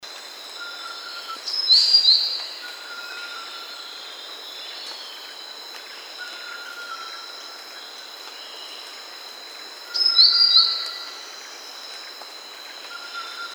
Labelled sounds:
Grey-headed Canary-flycatcher (Culicicapa ceylonensis)
- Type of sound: song
- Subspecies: antioxantha
- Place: Kubah National Park, nr Park HQ, Sarawak, Malaysia
- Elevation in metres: 180
- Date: 2014-02-17 10:11